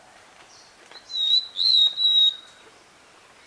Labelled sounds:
Swynnerton's Robin (Swynnertonia swynnertoni)
- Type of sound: song
- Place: Suni camp, Chita Forest, southern Udzungwa Scarp, Tanzania
- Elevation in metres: 1502
- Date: 2019-07-08 07:09
- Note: Volume turned down applied using Audacity